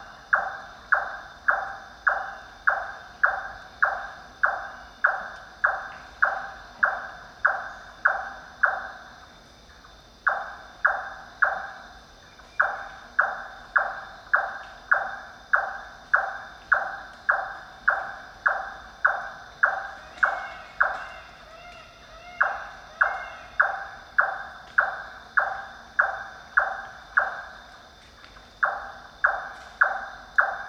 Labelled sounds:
Large-tailed Nightjar (Caprimulgus macrurus)
- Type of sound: song